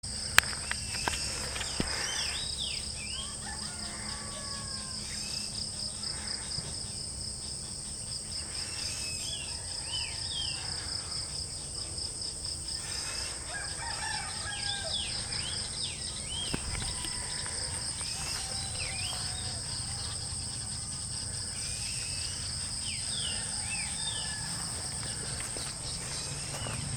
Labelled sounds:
Mindoro Bulbul (Hypsipetes mindorensis)
- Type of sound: song
- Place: Puerto Galera, Oriental Mindoro, MIMAROPA, Philippines
- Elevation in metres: 340
- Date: 2016-10-18 08:00